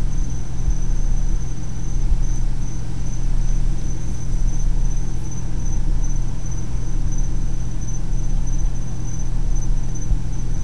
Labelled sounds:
Gundlach’s trig (Cyrtoxipha gundlachi)
- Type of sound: calling song
- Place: Overseas Highway, Key Largo, Monroe County, Florida, United States
- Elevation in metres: 0
- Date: 2022-01-11 00:00